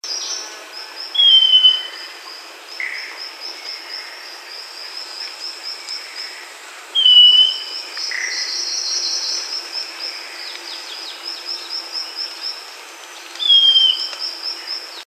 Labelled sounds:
Streaked Wren-Babbler (Gypsophila brevicaudata)
- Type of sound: song
- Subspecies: proxima
- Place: Bach Ma, Vietnam
- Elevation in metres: 1100
- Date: 2009-03-06